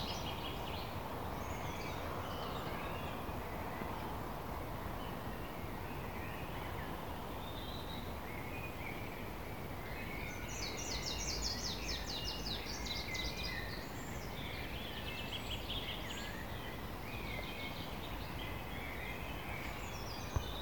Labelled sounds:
Greenish Warbler (Phylloscopus trochiloides)
- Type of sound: song